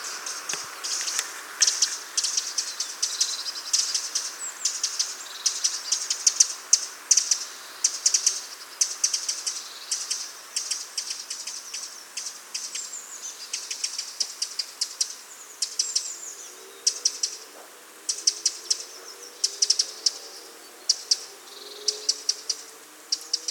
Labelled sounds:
Eurasian Wren (Troglodytes troglodytes)
- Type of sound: alarm call
- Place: Raizeux, Yvelines, Île-de-France, France
- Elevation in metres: 130
- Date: 2020-01-15 14:00